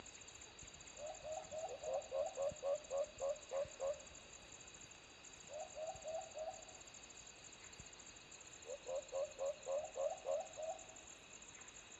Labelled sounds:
Alor Boobook (Ninox plesseni)
- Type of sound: song
- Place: Pantar Island, near Bagang, Indonesia
- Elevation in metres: 80
- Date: 2013-11-05 21:48
- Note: 2 birds counter-singing (possibly a duet). Taxon plesseni upgraded to species level (Gwee et al. 2016) since split from Southern Boobook Ninox novaeseelandiae